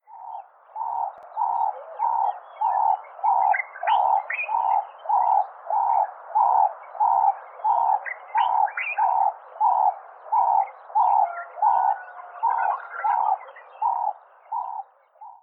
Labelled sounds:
Ring-necked Dove (Streptopelia capicola)
- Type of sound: subsong
- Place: City of Matlosana, Southern DC, North West, South Africa
- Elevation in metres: 1400
- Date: 2020-01-18 06:00
- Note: Slightly different call the bird makes